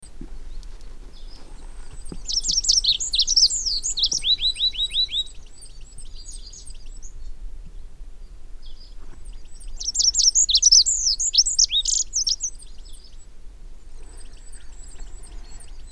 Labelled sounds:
Olive-backed Pipit (Anthus hodgsoni)
- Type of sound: song
- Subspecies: hodgsoni
- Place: Mud Hut, Chopta/Chamoli, Uttarakhand, India
- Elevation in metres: 3250
- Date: 2018-03-18 07:14
- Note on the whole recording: One bird signing from top of a 15m high coniferous tree (unidentified species), some 60 m away. Ssp inferred from location only